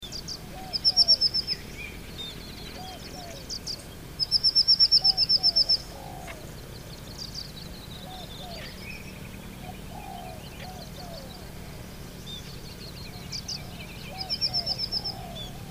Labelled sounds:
Burmese Bush Lark (Mirafra microptera)
- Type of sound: song
- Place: Bagan, Myanmar
- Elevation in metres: 125
- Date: 2011-01-12 07:00
- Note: singing from a high wire